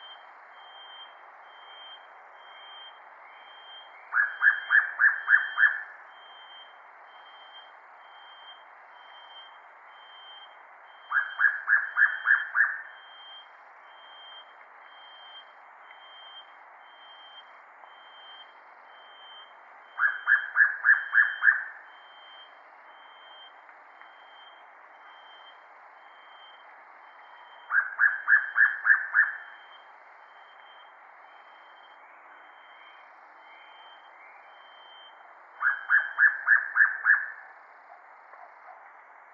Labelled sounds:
Azure-breasted Pitta (Pitta steerii)